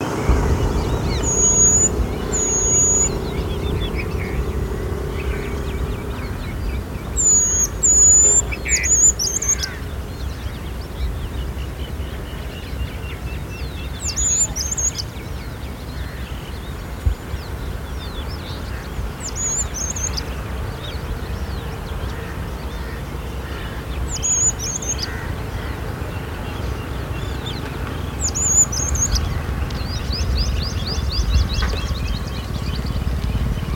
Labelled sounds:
Jerdon's Bush Lark (Mirafra affinis)
- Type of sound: call, song
- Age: adult
- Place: University Bus Stop 3 (near Padur), Kanchipuram, Tamil Nadu, India
- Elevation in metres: 0
- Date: 2020-02-16 09:00
- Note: A bird was siniging from the middle of the road